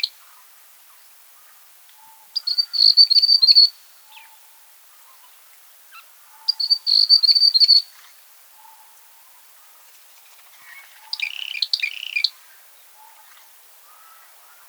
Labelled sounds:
Red-capped Robin (Petroica goodenovii)
- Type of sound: song